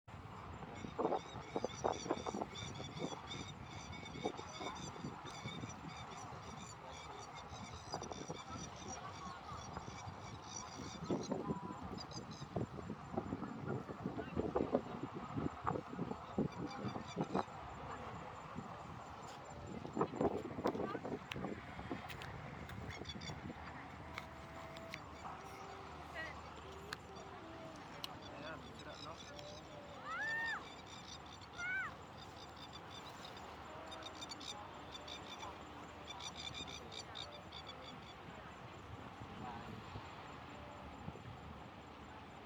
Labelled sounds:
Masked Lapwing (Vanellus miles)
- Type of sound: flight call
- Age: adult
- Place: breakwater at Marina East Drive, Singapore
- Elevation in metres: 0
- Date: 2021-12-13 18:30